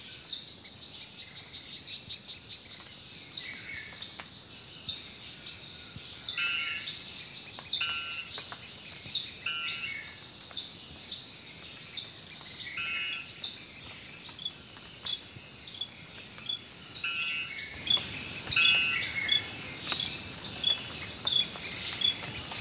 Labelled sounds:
Yellow-throated Bush Tanager (Chlorospingus flavigularis)
- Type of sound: song
- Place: Plataforma, San Martin, Peru
- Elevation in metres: 1600
- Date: 2013-06-27 06:00